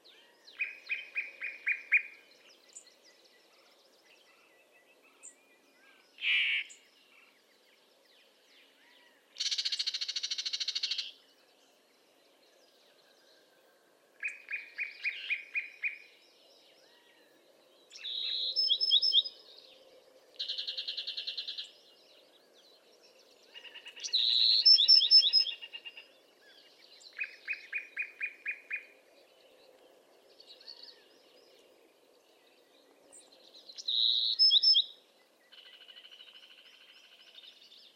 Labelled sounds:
Yellow-breasted Chat (Icteria virens)
- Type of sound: song